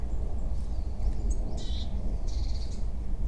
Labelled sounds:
Willow Tit (Poecile montanus)
- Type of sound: call
- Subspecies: kleinschmidti
- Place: Bagmere Nature Reserve, Cheshire, United Kingdom
- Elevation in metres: 70
- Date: 2019-02-11 13:30
- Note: Same as previous individual